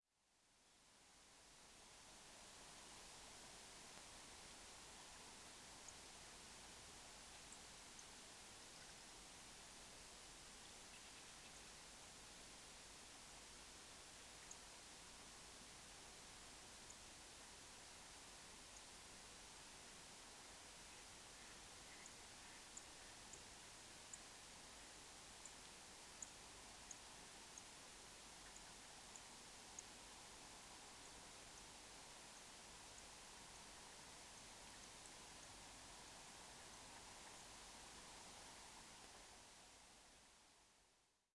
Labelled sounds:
Rustic Bunting (Emberiza rustica)
- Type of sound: call, flight call
- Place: Robertsfors Ö, Robertsfors Municipality, Västerbottens län, Sweden
- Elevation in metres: 0
- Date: 2023-08-30 04:30